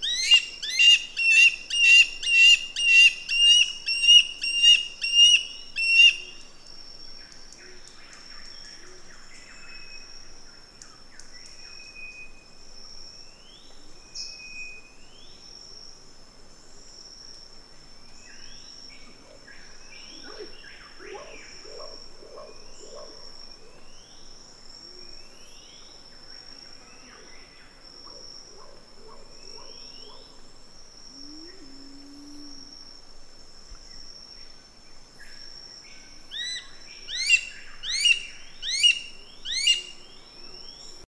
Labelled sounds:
Variable Goshawk (Accipiter hiogaster)
- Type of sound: call